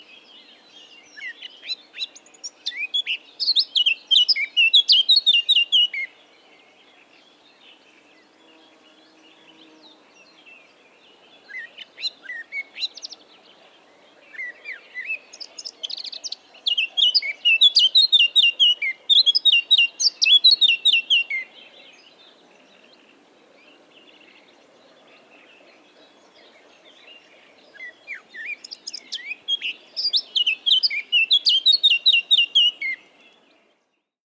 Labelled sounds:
Eurasian Blackcap (Sylvia atricapilla)
- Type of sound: song
- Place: Gampelen, Erlach, Bern, Switzerland
- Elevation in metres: 420
- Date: 2018-04-23 10:30